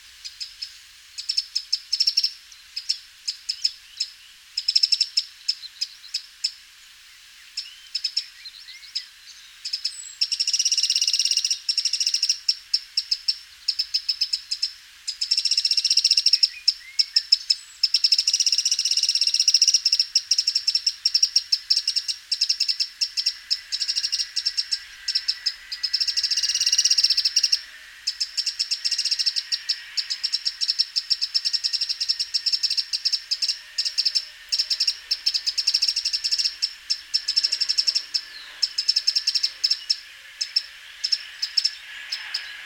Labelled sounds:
Eurasian Wren (Troglodytes troglodytes)
- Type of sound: alarm call
- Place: Toulouse, Haute-Garonne, Occitanie, France
- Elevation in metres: 150
- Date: 2018-03-28 09:30